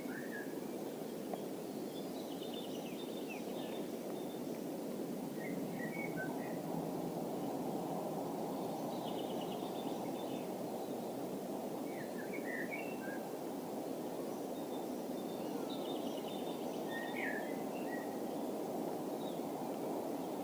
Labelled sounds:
Common Blackbird (Turdus merula)
- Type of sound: song